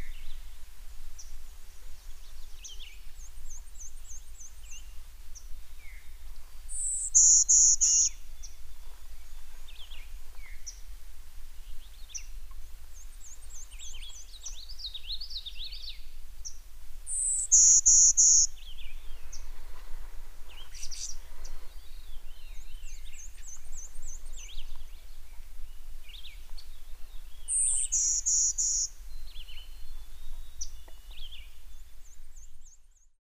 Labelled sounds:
Golden-winged Warbler (Vermivora chrysoptera)
- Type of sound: song